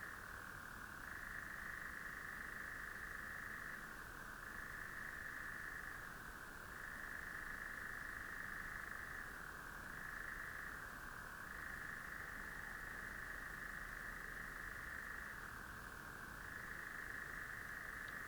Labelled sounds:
European Nightjar (Caprimulgus europaeus)